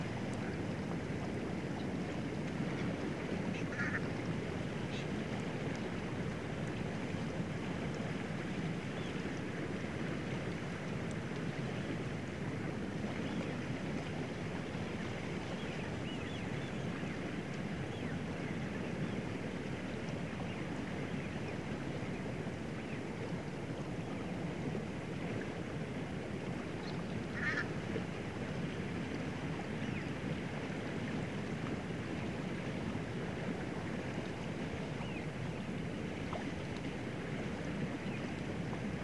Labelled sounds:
Pink-footed Goose (Anser brachyrhynchus)
- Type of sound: nocturnal flight call
- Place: Barleycove, County Cork, Ireland
- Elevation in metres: 0
- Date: 2022-11-04 02:30